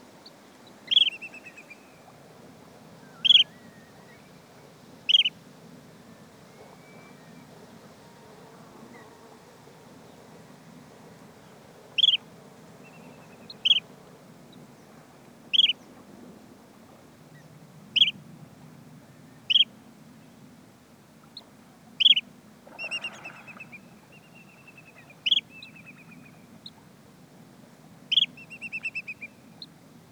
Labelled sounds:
Lesser Sand Plover (Charadrius mongolus)